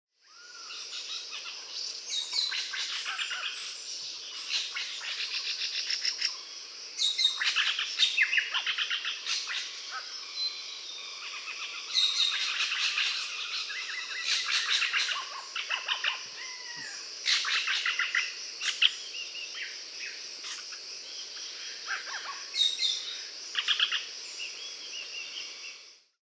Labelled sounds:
Lesser Racket-tailed Drongo (Dicrurus remifer)
- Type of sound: call
- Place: Base of Old road to Fraser's Hill. The Gap, Pahang, Malaysia
- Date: 2014-05-27 10:00